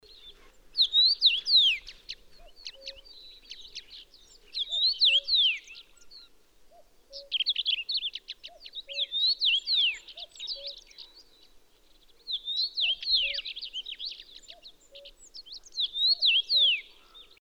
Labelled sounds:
Common Rosefinch (Carpodacus erythrinus)
- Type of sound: song
- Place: near Tsetserleg, Mongolia
- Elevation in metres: 2100
- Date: 2013-06-07 06:50